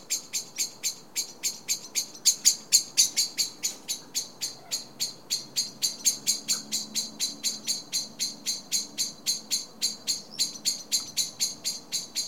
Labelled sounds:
Common Blackbird (Turdus merula)
- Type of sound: alarm call